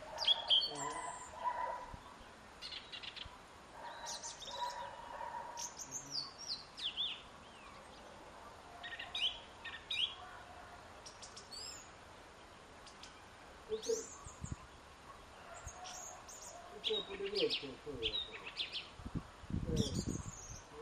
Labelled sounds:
Song Thrush (Turdus philomelos)
- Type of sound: song